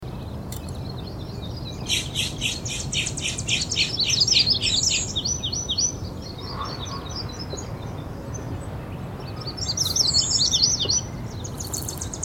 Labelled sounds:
Myrtle Warbler (Setophaga coronata)
- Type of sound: song
- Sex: male
- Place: Sailor Bar, Sacramento County, California, United States
- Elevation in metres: 30
- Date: 2021-04-16 09:35
- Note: This day we had sort of 'fall out' of myrtles (usually uncommon here) with them possibly outnumbering the Audubon's. I really don't think one can consistently differentiate these taxa by song and, if I were not looking at this bird sing, I certainly would not have been certain which it was